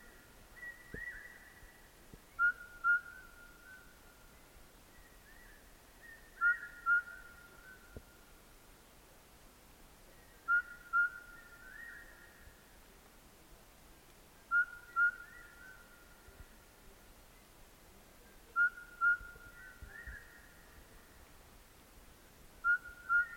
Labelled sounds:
Mountain Scops Owl (Otus spilocephalus)
- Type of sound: call